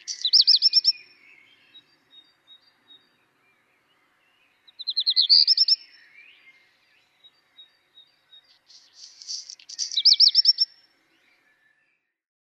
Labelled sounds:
Black Redstart (Phoenicurus ochruros)
- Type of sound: song